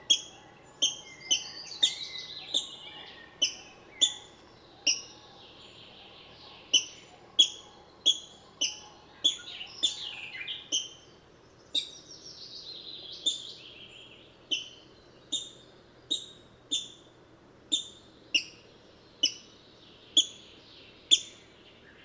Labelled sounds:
Water Rail (Rallus aquaticus)
- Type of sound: Territorial call